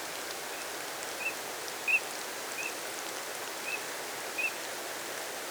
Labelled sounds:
Eurasian Teal (Anas crecca)
- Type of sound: nocturnal flight call
- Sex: male
- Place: Chassey, Côte-d'Or, Bourgogne-Franche-Comté, France
- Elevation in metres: 320
- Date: 2023-03-17 04:20